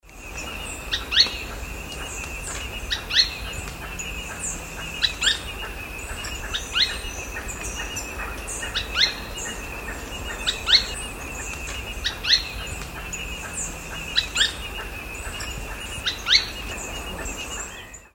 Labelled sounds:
Azara's Spinetail (Synallaxis azarae)
- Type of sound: song
- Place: La Mucuy, Sierra Nevada NP, Merida, Venezuela
- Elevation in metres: 1700